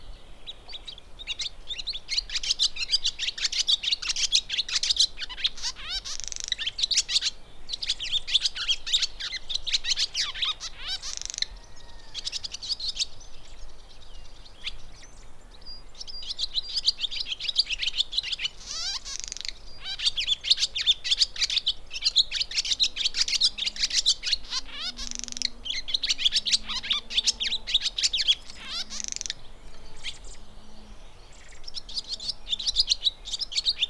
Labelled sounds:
Barn Swallow (Hirundo rustica)
- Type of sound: song
- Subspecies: rustica
- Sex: male
- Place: Porth Hellick, St Mary's, Isles of Scilly, England, United Kingdom
- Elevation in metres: 10
- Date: 2016-05-23 19:50
- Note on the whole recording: Singing from small (c3.5 m in height) bare willow (Salix sp) amongst a flock of 27 swallows